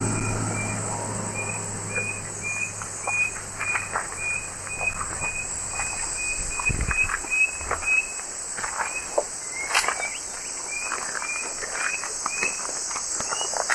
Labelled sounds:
Moluccan Cuckoo (Cacomantis aeruginosus)
- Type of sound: song
- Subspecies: heinrichi
- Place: Weda, Central Halmahera, North Maluku, Indonesia
- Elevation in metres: 80
- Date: 2014-09-21 15:30